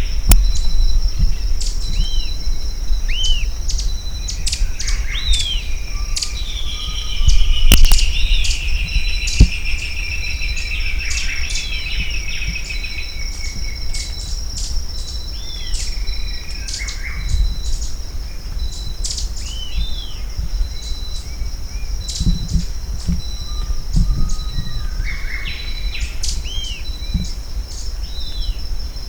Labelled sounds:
Black-throated Antbird (Myrmophylax atrothorax)